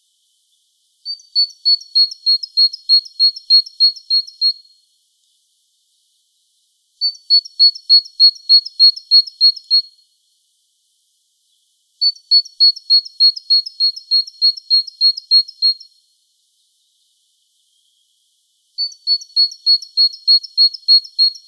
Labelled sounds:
Great Tit (Parus major)
- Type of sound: song